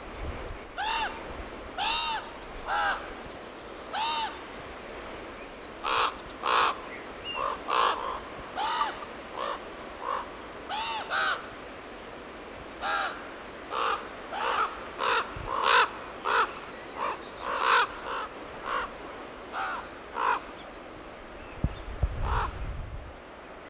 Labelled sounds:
Northern Raven (Corvus corax)
- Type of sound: call